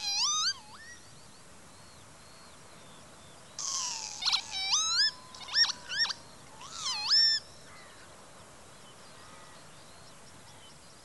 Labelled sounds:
Northern Lapwing (Vanellus vanellus)
- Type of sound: nocturnal flight call